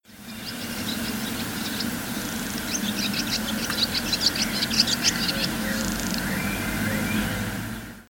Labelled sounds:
Barn Swallow (Hirundo rustica)
- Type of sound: flight call, song
- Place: Tychy Hetmańska (near Tychy), Tychy, śląskie, Poland
- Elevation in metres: 260
- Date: 2019-05-26 06:30
- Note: Urban area, high pass filter 2000 Hz, 6 dB, ZOOM H1